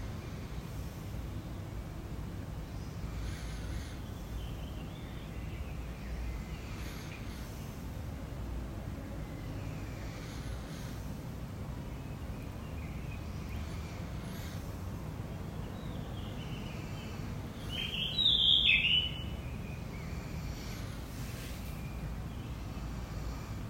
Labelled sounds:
Blue Rock Thrush (Monticola solitarius)
- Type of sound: call